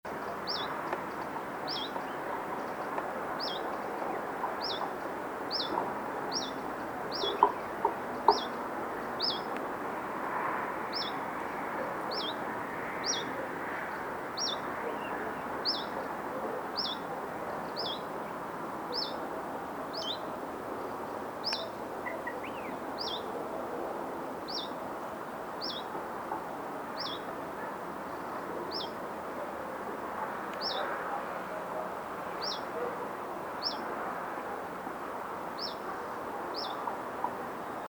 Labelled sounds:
Common Chiffchaff (Phylloscopus collybita)
- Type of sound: call
- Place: Soutelo de Aguiar, Vila Pouca de Aguiar Municipality, Vila Real, Portugal
- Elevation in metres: 850
- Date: 2016-10-14 18:30